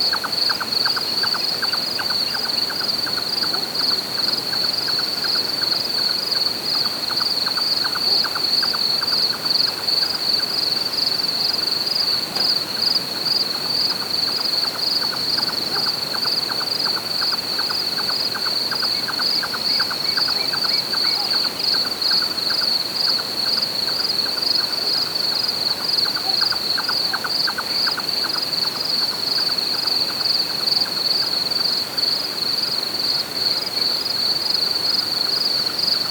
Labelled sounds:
Red-necked Nightjar (Caprimulgus ruficollis)
- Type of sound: song